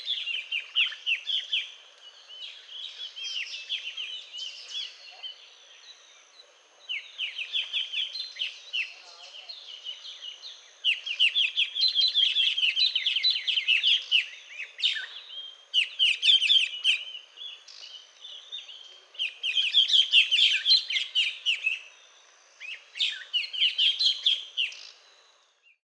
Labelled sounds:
Square-tailed Bulbul (Hypsipetes ganeesa)
- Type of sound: call